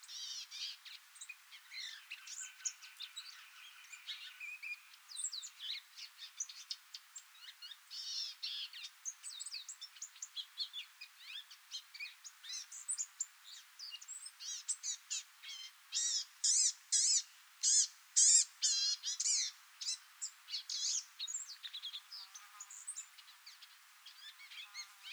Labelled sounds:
Blue-grey Gnatcatcher (Polioptila caerulea)